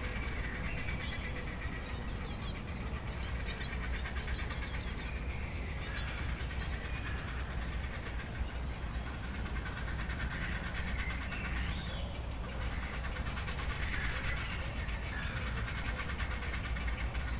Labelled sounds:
Grey Heron (Ardea cinerea)